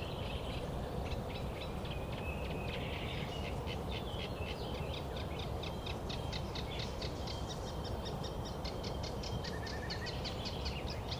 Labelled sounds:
African Reed Warbler (Acrocephalus baeticatus)
- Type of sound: song